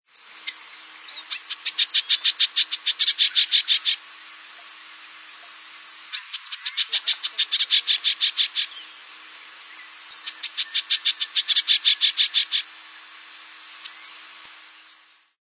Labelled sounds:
Lesser Grass Finch (Emberizoides ypiranganus)
- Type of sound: song
- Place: Reserva El Bagual, Formosa, Argentina